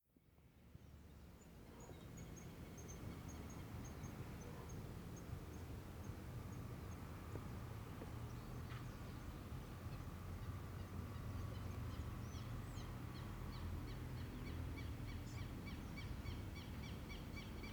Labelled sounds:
Southern Lapwing (Vanellus chilensis)
- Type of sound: call
- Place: Guatape, Guatapé, Antioquia, Colombia
- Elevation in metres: 1900
- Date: 2017-10-04 13:00